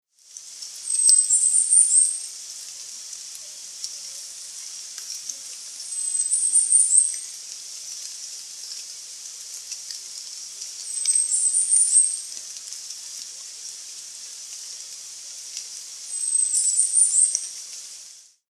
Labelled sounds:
Chestnut-capped Brushfinch (Arremon brunneinucha)
- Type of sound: song
- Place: Santuario Otun-Quimbaya, Pereira, Tolima, Colombia
- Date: 2011-02-10 17:00